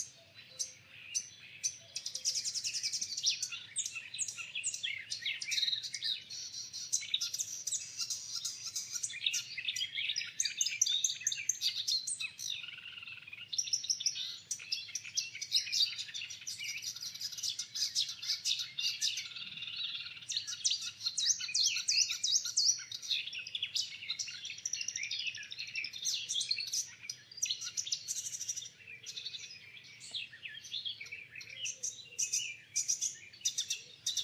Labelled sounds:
Marsh Warbler (Acrocephalus palustris)
- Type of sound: song
- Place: Oder-Spree (near Storkow (Mark)), Brandenburg, Germany
- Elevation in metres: 30
- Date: 2021-06-14 04:31